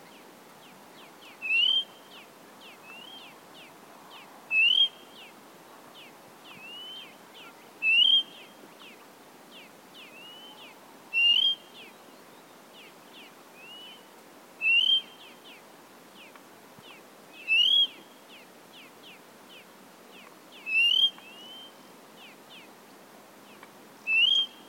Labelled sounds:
Eastern Clapper Lark (Mirafra fasciolata)
- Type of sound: call
- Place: Klerksdorp, Southern DC, North West, South Africa
- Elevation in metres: 1500
- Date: 2018-05-17 09:00